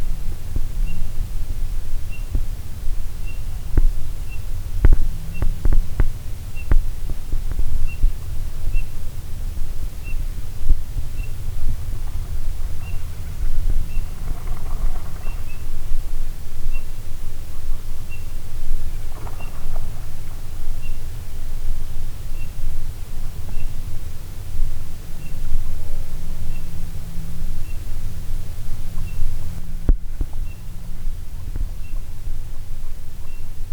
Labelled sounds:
Townsend's Solitaire (Myadestes townsendi)